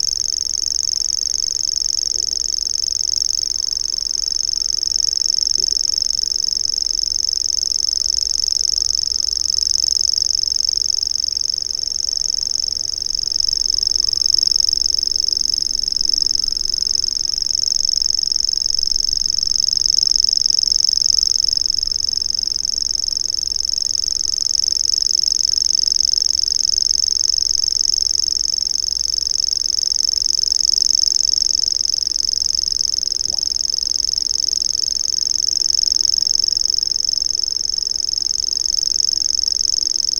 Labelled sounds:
Common Grasshopper Warbler (Locustella naevia)
- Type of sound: song